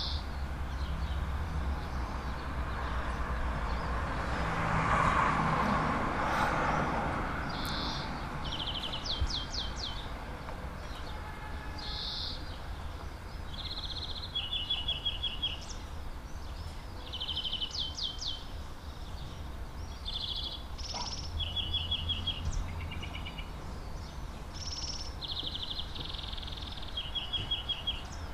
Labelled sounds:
European Greenfinch (Chloris chloris)
- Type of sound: song